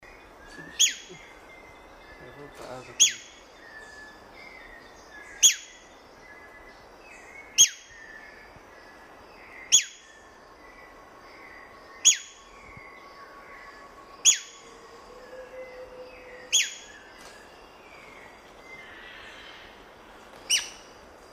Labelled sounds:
Russet-winged Spadebill (Platyrinchus leucoryphus)
- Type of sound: call
- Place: Reserva Ecológica de Guapiaçu, RJ, Brazil
- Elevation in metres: 80
- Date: 2008-08-26 16:30